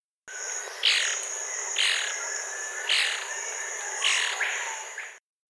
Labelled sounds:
Guianan Warbling Antbird (Hypocnemis cantator)
- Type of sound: call
- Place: BDFFP, Amazonas state, Brazil
- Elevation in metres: 110